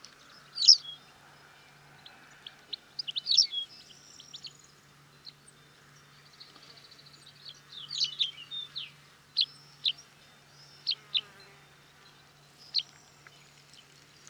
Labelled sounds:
Tawny Pipit (Anthus campestris)
- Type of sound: song
- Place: Arrondissement de Bastia (near Rogliano), Haute-Corse, Corsica, France
- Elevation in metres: 10
- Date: 2023-05-05 09:00